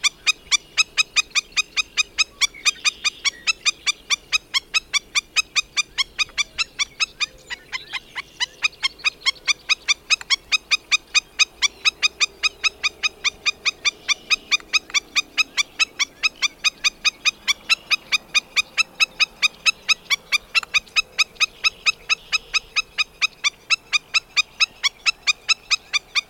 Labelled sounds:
Black-necked Stilt (Himantopus mexicanus)
- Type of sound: alarm call